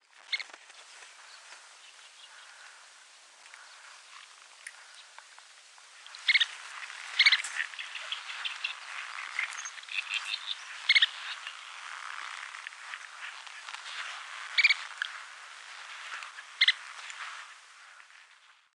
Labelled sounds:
Kentish Plover (Charadrius alexandrinus)
- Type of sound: call
- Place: Minjiang Estuary, Fuzhou, Fujian, China
- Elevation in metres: 0
- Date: 2012-05-06 11:30